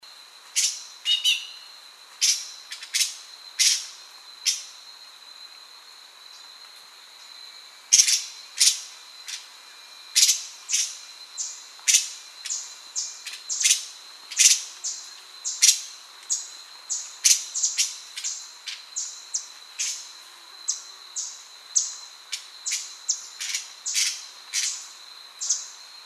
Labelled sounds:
Red-crowned Ant Tanager (Habia rubica)
- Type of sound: call
- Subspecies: crissalis
- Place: Cerro Humo, Paria Peninsula, Sucre, Venezuela
- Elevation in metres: 900
- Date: 2005-10-29 14:30
- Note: Calls from a female